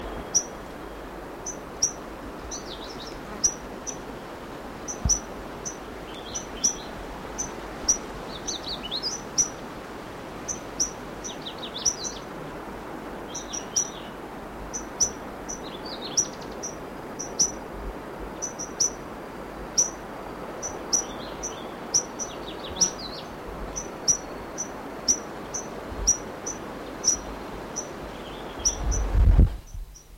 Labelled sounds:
Vinaceous Rosefinch (Carpodacus vinaceus)
- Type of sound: call
- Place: Wolong, China
- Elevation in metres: 2500
- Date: 1999-06-05
- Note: Previously published on AVoCet as AV4930. Certainty: 100%. ID determined by: seen. GPS: xeno-canto. the loudest call is the female, because the mike's pointing at the female, male is in the background